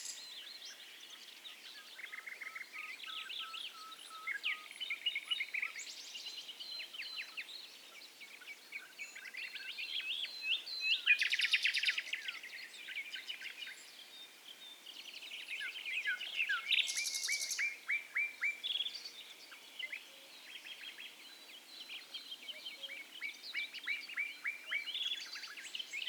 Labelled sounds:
Common Nightingale (Luscinia megarhynchos)
- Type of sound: song